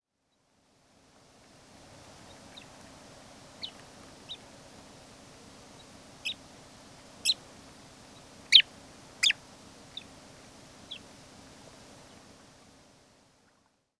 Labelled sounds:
Red-necked Stint (Calidris ruficollis)
- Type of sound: call, flight call
- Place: Jiuduansha Wetland National Nature Reserve, Shanghai, China
- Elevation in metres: 0
- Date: 2023-09-08 12:39